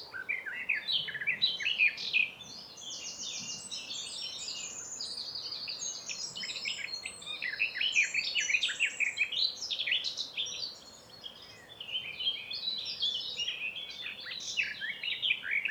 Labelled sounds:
Garden Warbler (Sylvia borin)
- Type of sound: song